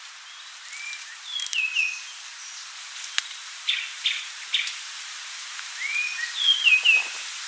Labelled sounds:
Abyssinian Ground Thrush (Geokichla piaggiae)
- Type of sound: song
- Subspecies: kilimensis
- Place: Kijabe (forest remnant), Kenya
- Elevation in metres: 2600
- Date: 2017-08-20 15:49
- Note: Short recording played from App. Same bird as in XC383864. Recorded using iPhone 5s, amplified and noise reduction applied using Audacity